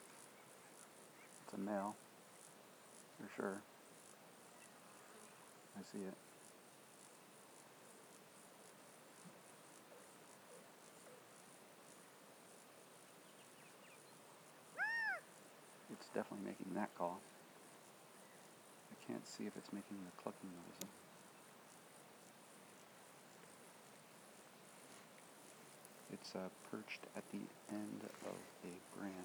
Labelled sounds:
California Quail (Callipepla californica)